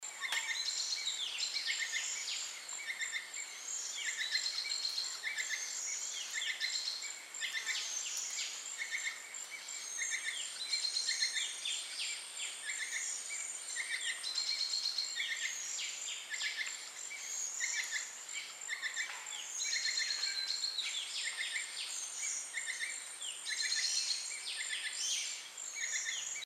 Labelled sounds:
Cinereous Antshrike (Thamnomanes caesius)
- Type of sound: call
- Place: Sarakreek, Brokopondo, Suriname
- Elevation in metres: 80
- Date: 2017-11-23 12:02